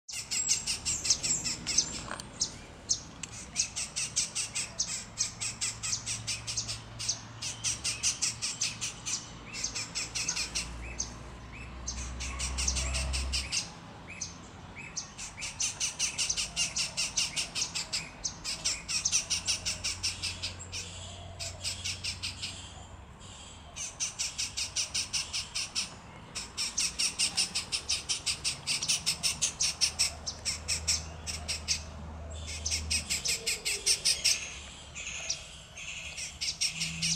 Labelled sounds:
Rufous-backed Wren (Campylorhynchus capistratus)
- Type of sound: alarm call
- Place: Santa Ana, Santa Ana., El Salvador
- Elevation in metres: 750
- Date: 2015-03-19 13:00